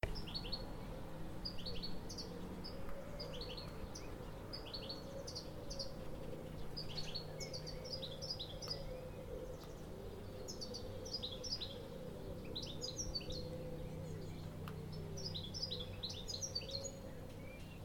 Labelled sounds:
European Goldfinch (Carduelis carduelis)
- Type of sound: song
- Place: Baix Camp (near Cambrils), Tarragona, Catalunya, Spain
- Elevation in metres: 0
- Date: 2020-05-24 09:30